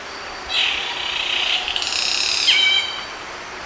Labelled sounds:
Balicassiao (Dicrurus balicassius)
- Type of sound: call
- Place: Morong, Bataan, Central Luzon, Philippines
- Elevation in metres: 50
- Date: 2013-02-28 08:00